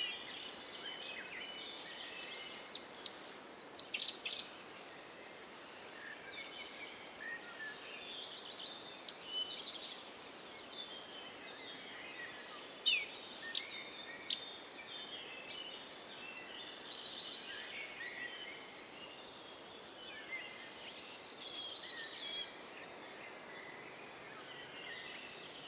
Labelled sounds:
Collared Flycatcher (Ficedula albicollis)
- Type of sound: song